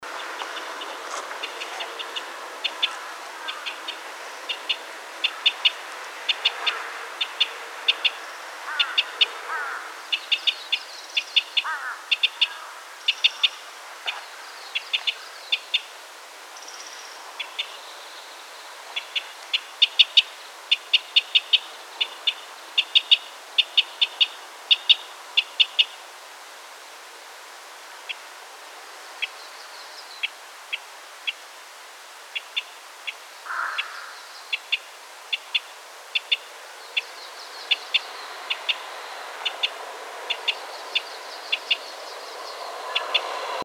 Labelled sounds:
Red Crossbill (Loxia curvirostra)
- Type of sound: call
- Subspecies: himalayensis
- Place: Aura, Bumthang, Bhutan
- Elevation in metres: 3400
- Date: 2019-11-12 10:14